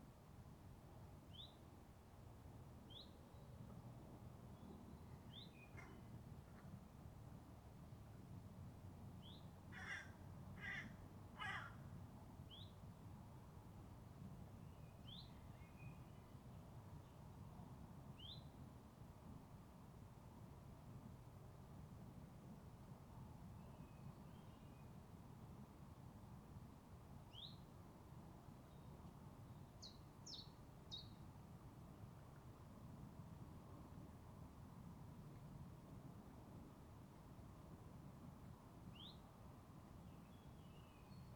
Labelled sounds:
Carrion Crow (Corvus corone)
- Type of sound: call